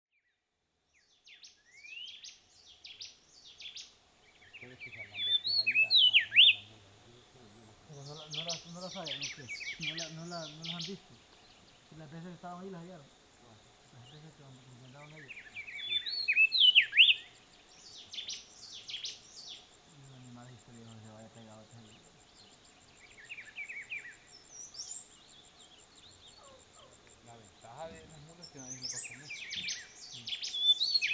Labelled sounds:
Cabanis's Wren (Cantorchilus modestus)
- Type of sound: song
- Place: El Salitre - Guata, Olancho, Honduras
- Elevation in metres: 750
- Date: 2013-05-02 09:00